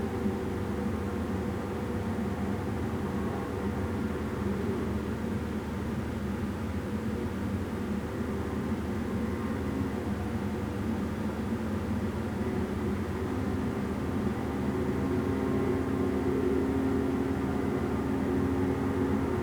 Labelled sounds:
Eurasian Eagle-Owl (Bubo bubo)
- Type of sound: song